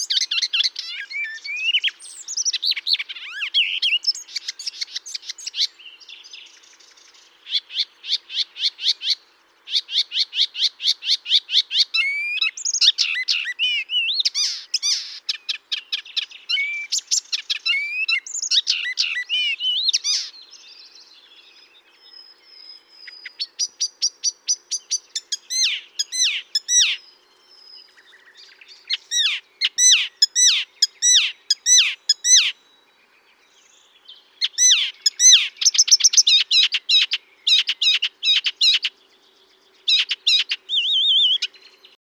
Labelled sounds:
Icterine Warbler (Hippolais icterina)
- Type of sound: song